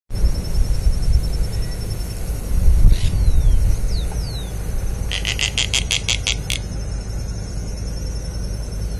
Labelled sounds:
Snail Kite (Rostrhamus sociabilis)
- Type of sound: song
- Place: Laguna del Diario, Maldonado, Uruguay
- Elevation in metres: 10
- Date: 2014-12-30 15:00